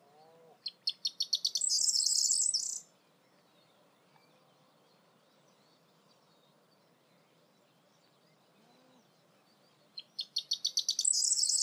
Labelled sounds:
Corn Bunting (Emberiza calandra)
- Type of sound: song
- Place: Dahme-Spreewald (near Heidesee), Brandenburg, Germany
- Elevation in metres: 40
- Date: 2022-06-07 04:48